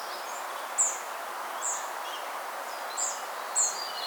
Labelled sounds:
Olive-backed Pipit (Anthus hodgsoni)
- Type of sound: call
- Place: Rechka Mishiha village at Baikal Ringing Station, Tankhoy, Irkutsk, Russian Federation
- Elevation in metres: 461
- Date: 2018-05-27 13:20